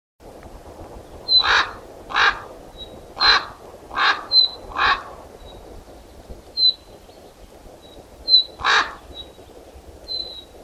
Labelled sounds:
Northern Raven (Corvus corax)
- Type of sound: call
- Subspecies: laurencei
- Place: Kozi moghili, Strelcha, Pazardzhik Province, Bulgaria
- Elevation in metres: 650
- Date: 2015-05-20 16:08